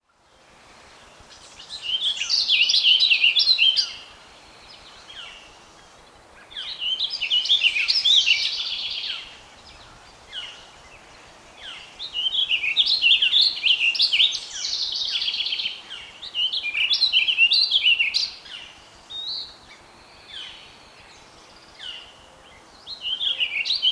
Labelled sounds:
Warbling Vireo (Vireo gilvus)
- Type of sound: song
- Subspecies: gilvus
- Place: Wallaceville, High River, Alberta, Canada
- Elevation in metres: 1000
- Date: 2018-07-01 09:01